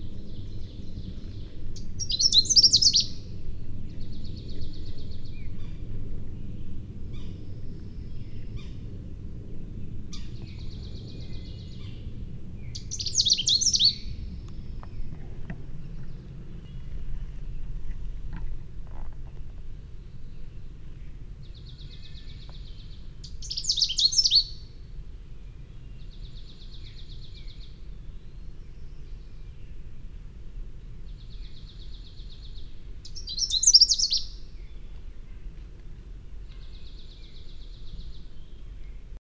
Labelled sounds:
Canada Warbler (Cardellina canadensis)
- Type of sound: song